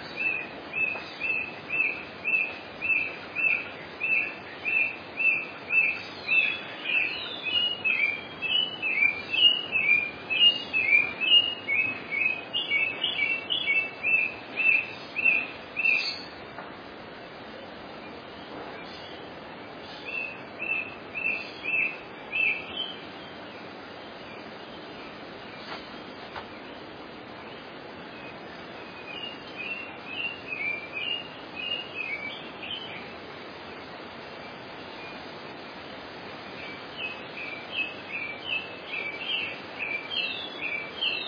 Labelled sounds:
African Thrush (Turdus pelios)
- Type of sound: song